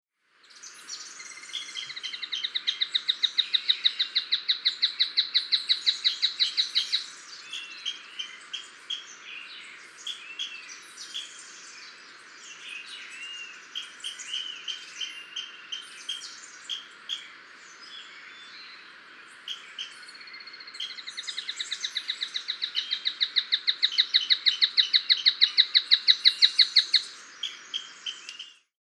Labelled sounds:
Silvery-fronted Tapaculo (Scytalopus argentifrons)
- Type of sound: song
- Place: Tapantí NP, Cartago, Costa Rica
- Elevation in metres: 1250
- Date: 2010-03-16 06:15
- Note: (Background: Scale-crested Pygmy Tyrant, Common Bush Tanager)